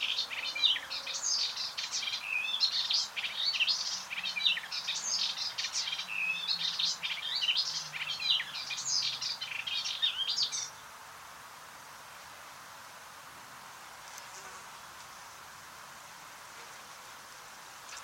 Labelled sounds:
Melodious Warbler (Hippolais polyglotta)
- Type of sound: song